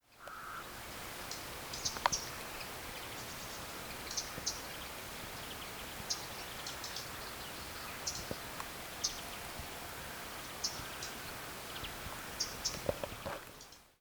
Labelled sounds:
Semicollared Flycatcher (Ficedula semitorquata)
- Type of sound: call
- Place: Karşıyaka Köyü, Kelkit, Gümüşhane, Turkey
- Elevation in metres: 1500
- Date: 2009-08-15 09:00